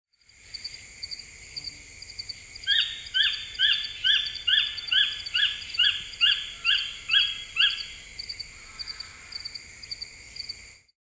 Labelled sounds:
Yellow-spotted Honeyeater (Meliphaga notata)
- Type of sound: song
- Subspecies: mixta
- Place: Julatten, Mareeba Shire, Queensland, Australia
- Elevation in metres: 440
- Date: 2020-01-13 18:00